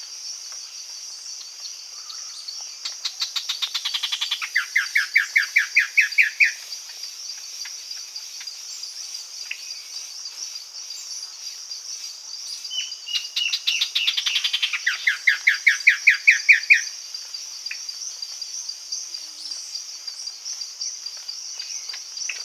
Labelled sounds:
Chattering Gnatwren (Ramphocaenus sticturus)